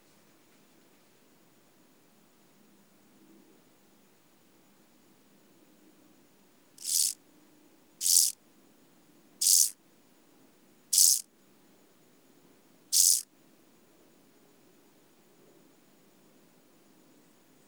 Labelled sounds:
Field Grasshopper (Chorthippus brunneus)
- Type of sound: calling song